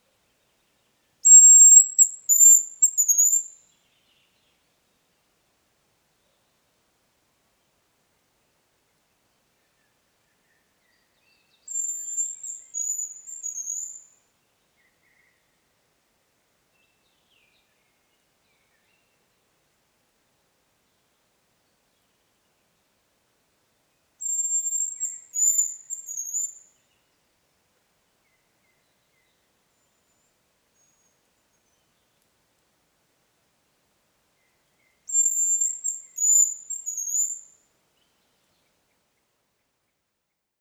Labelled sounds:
Hazel Grouse (Tetrastes bonasia)
- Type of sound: song